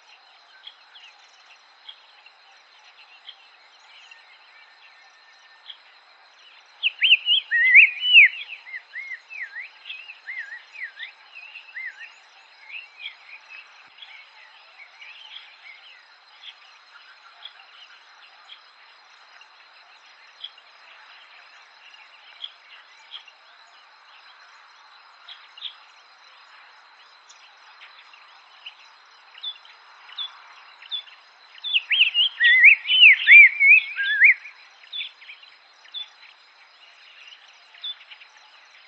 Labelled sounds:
Black-crowned Tchagra (Tchagra senegalus)
- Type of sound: song